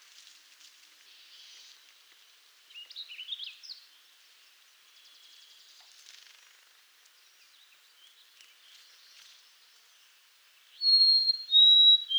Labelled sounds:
White-throated Sparrow (Zonotrichia albicollis)
- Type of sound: song